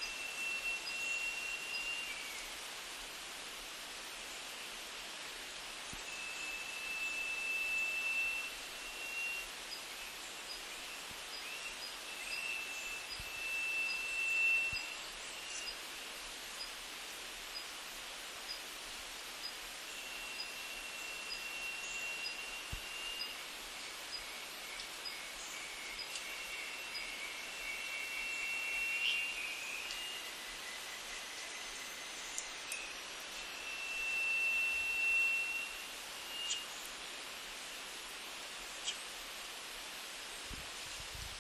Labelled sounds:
Black-and-gold Cotinga (Lipaugus ater)
- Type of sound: song